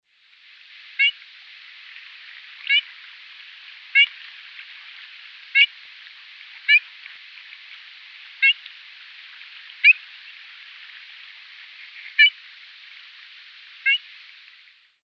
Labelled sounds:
Andean Avocet (Recurvirostra andina)
- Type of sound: song
- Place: Laguna Chaxa, Socaire, Antofogasta, II Region, Chile
- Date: 2001-07-26